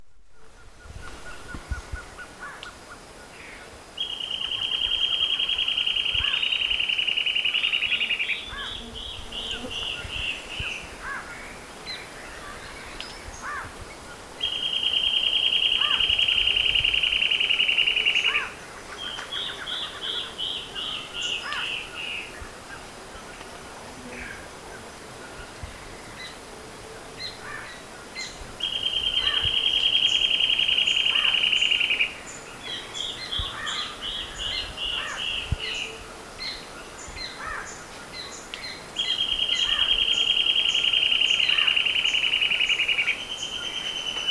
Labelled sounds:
White-browed Antbird (Myrmoborus leucophrys)
- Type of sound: song
- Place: Rio Tambo (near Puerto Ocopa), Satipo, Junín, Peru
- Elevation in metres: 400
- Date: 2012-06-25 07:30